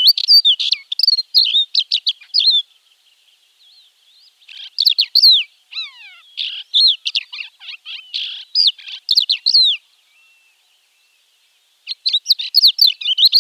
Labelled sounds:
Thekla's Lark (Galerida theklae)